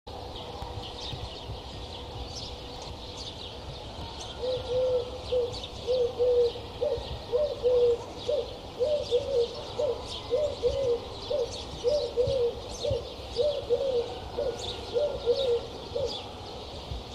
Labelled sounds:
Eurasian Collared Dove (Streptopelia decaocto)
- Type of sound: song
- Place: Chipiona, Cádiz, Andalucía, Spain
- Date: 2015-06-20